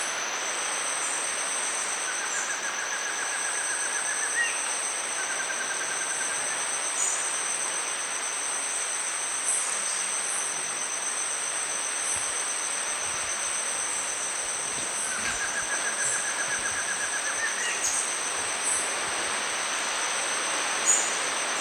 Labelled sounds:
Black-crowned Antshrike (Thamnophilus atrinucha)
- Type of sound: song